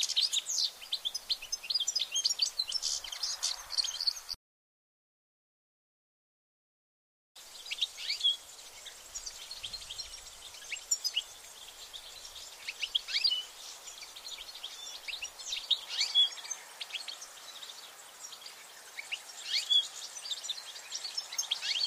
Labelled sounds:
European Goldfinch (Carduelis carduelis)